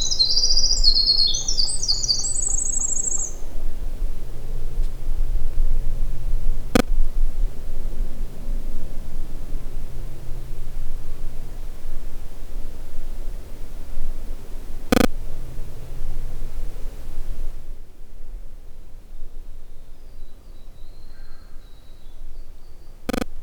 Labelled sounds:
Winter Wren (Troglodytes hiemalis)
- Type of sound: song